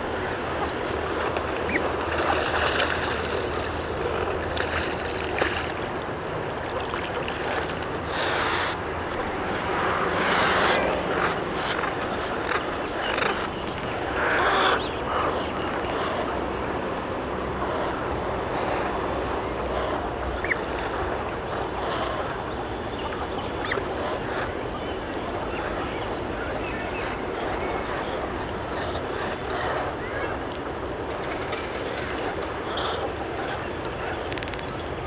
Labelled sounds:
Freckled Duck (Stictonetta naevosa)
- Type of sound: call